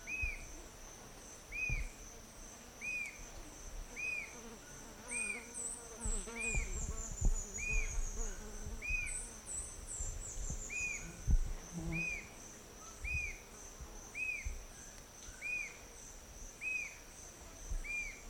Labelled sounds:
Yellow-billed Jacamar (Galbula albirostris)